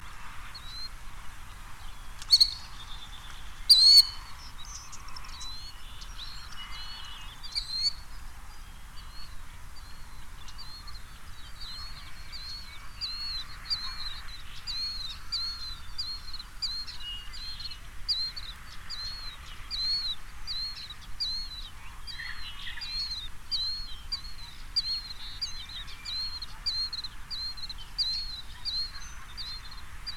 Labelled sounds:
Killdeer (Charadrius vociferus)
- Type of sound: ID certainty 100%. (Archiv. tape 169 side B track 9 seq. A)